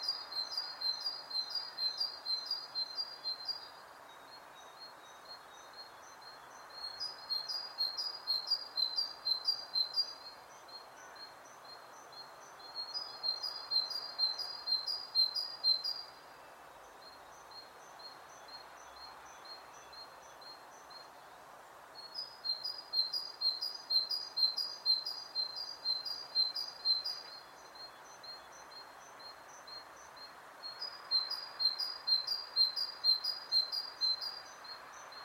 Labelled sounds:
Great Tit (Parus major)
- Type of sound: song